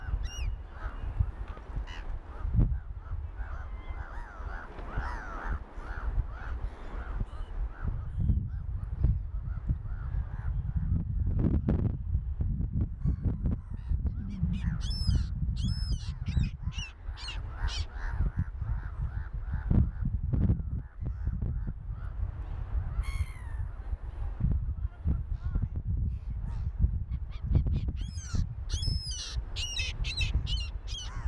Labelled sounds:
Common Gull (Larus canus)
- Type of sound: Long call of an adult
- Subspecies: canus
- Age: adult
- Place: Galway, Galway City, County Galway, Ireland
- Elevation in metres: 0
- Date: 2016-12-04 14:00